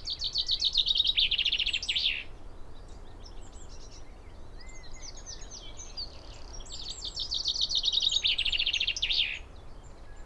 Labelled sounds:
Common Chaffinch (Fringilla coelebs)
- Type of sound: song